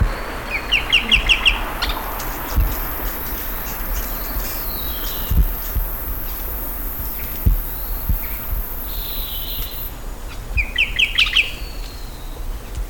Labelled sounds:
Dusky Antbird (Cercomacroides tyrannina)
- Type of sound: song
- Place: Canopy Tower, Panama
- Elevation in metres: 240
- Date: 2000-12-24